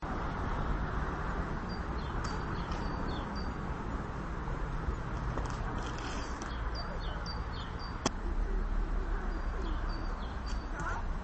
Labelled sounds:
Great Tit (Parus major)
- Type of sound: song
- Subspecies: major
- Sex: male
- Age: adult
- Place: Kęty Sobieskiego Przedszkole (near Kęty), Powiat oświęcimski, Małopolskie, Poland
- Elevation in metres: 280
- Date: 2022-02-18 12:40
- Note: singing from old Tilia trees by the road